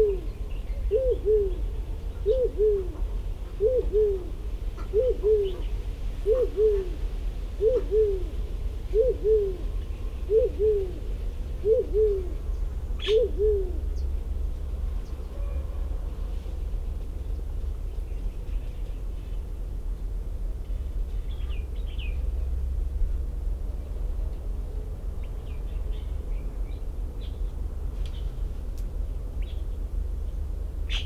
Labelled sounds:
Mourning Collared Dove (Streptopelia decipiens)
- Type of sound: song